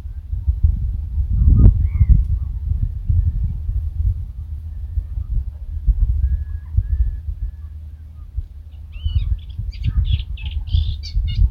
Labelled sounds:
Moustached Warbler (Acrocephalus melanopogon)
- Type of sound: song